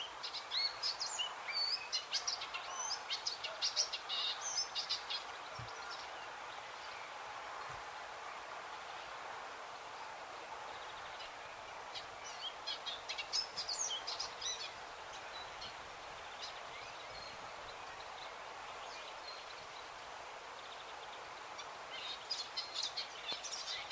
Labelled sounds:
Western Olivaceous Warbler (Iduna opaca)
- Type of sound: song